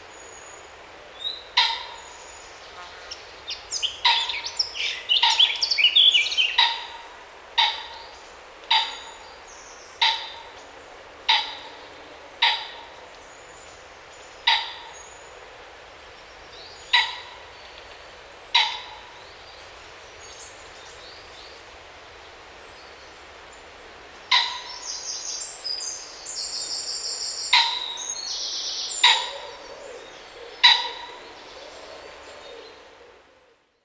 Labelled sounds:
Common Pheasant (Phasianus colchicus)
- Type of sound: call